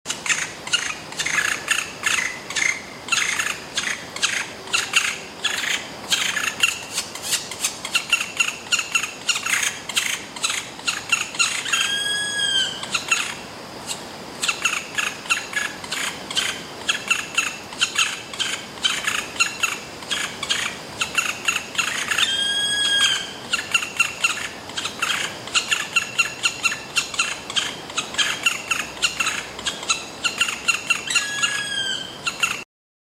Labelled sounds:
Black Woodpecker (Dryocopus martius)
- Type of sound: begging call, call, duet, flight call, Trio
- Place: Saarpfalz-Kreis (near Sankt Ingbert), Saarland, Germany
- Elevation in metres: 320
- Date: 2020-05-22 12:15